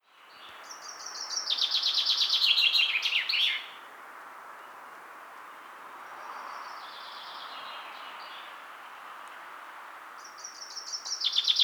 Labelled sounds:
Common Chaffinch (Fringilla coelebs)
- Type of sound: song
- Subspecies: coelebs
- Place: Saint-Vallier-de-Thiey, Alpes-Maritimes, Provence-Alpes-Côte d'Azur, France
- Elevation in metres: 800
- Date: 2016-05-19 21:00
- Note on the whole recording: Same bird as XC317590. High-pass filtered (1500Hz, 6dB)